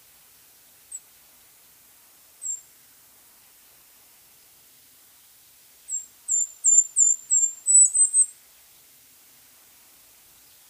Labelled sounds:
Golden-crowned Kinglet (Regulus satrapa)
- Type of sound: call